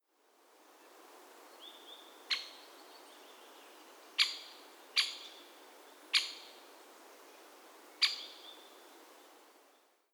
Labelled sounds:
Great Spotted Woodpecker (Dendrocopos major)
- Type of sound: call
- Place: ROD Browarnik (near Tychy), Tychy, śląskie, Poland
- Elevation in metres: 260
- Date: 2020-04-25 18:55